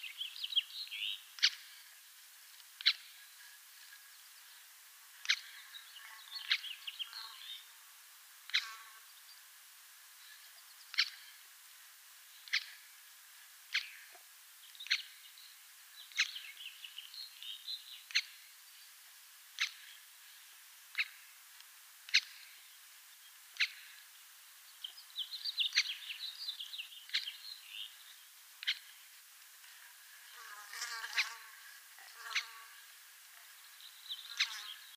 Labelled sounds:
California Thrasher (Toxostoma redivivum)
- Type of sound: call